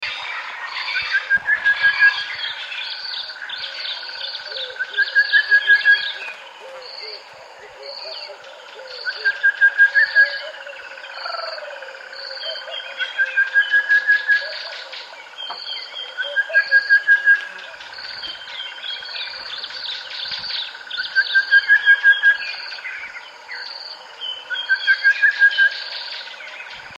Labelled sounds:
Orange-breasted Bushshrike (Chlorophoneus sulfureopectus)
- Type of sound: song
- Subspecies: similis
- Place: Kruger NP, South Africa
- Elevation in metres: 300
- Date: 2009-12-24 6:18